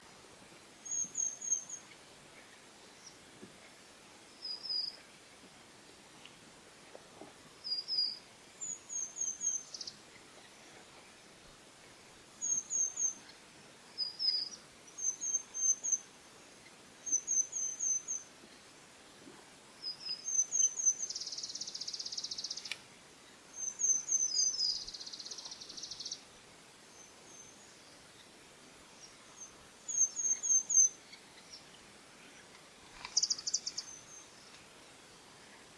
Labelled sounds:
Brown-throated Fulvetta (Fulvetta ludlowi)
- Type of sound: call
- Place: Mayodia Pass, Arunachal Pradesh, India
- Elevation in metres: 2400
- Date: 2015-11-23 07:30